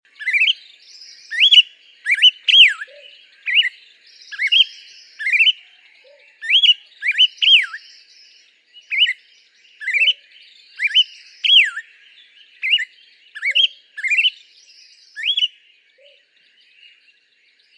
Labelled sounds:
Yellow Grosbeak (Pheucticus chrysopeplus)
- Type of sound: song
- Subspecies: dilutus
- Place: Arroyo La Aduana, Álamos, Sonora, Mexico
- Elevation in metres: 500
- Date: 2019-07-23 05:20
- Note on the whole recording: individual no 3 of three on this date; song at dawn; interval shortened at 1:24; a progression from short to fairly long songs